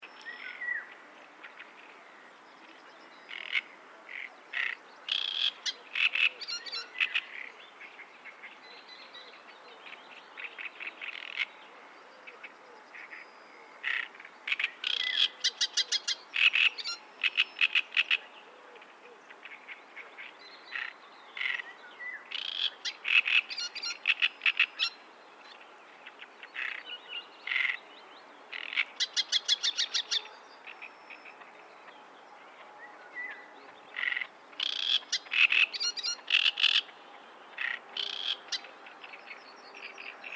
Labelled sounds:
Great Reed Warbler (Acrocephalus arundinaceus)
- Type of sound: song
- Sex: male
- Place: Raciąż (near Nowy Komunin), Płońsk County, Masovian Voivodeship, Poland
- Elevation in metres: 120
- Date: 2013-06-02 13:30